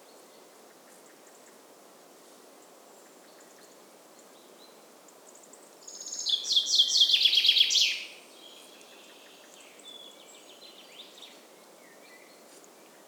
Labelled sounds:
Common Chaffinch (Fringilla coelebs)
- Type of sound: song